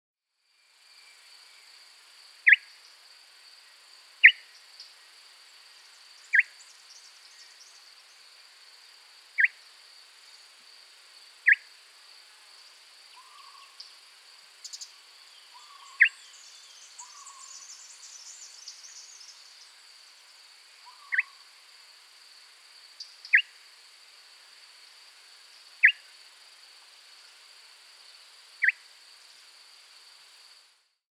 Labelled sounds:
Common Cicadabird (Edolisoma tenuirostre)
- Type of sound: call
- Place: Julatten, Mareeba Shire, Queensland, Australia
- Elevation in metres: 460
- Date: 2020-01-15 18:00